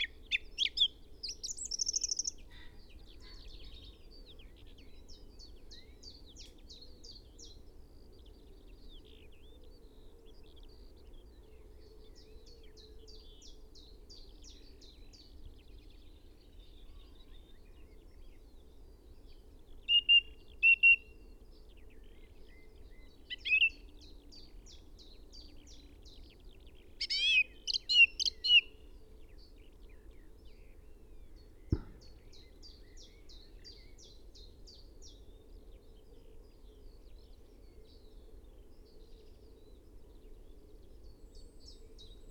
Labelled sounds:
Song Thrush (Turdus philomelos)
- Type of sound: call